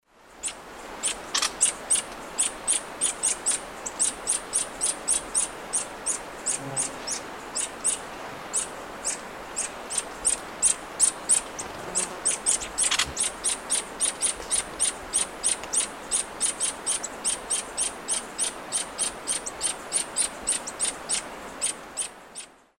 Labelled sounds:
Sepia-brown Wren (Cinnycerthia olivascens)
- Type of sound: begging call, call, calls, begging calls
- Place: Napo: 'Cabañas San Isidro', 1-2 km SW Cosanga, Ecuador
- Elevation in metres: 2100